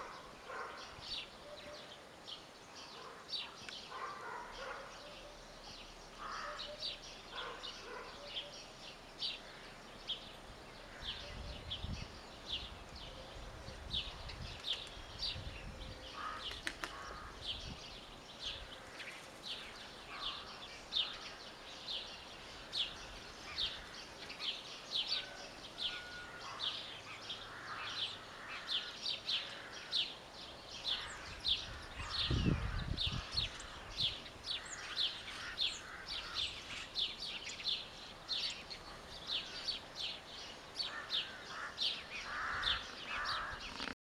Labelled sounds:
House Sparrow (Passer domesticus)
- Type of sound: song